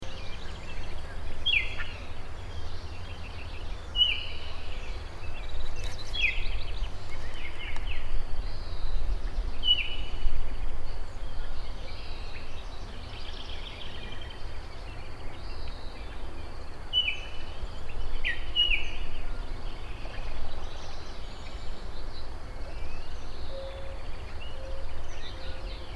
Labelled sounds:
Baltimore Oriole (Icterus galbula)
- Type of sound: call
- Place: Tamarack Ranch SWA, E Sector, Logan County, Colorado, United States
- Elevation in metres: 1100
- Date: 2016-06-01 07:47
- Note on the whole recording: Whistling call notes, then a pause, then a couple scold notes from bird along E sector road near gallery forest